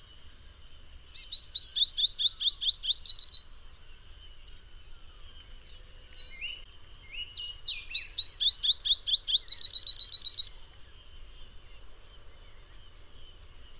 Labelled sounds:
Morelet's Seedeater (Sporophila morelleti)
- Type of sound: song
- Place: Ixhuatlán del Sureste, Veracruz, Mexico
- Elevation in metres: 30
- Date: 2013-07-14 10:00
- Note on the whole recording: Tascam DR05 et Parabole Telinga mono - Mexico, Ixhuatlán del Sureste, Veracruz, 14/07/2013. Normalized with Audacity and filter Bass. Background Pheugopedius maculipectus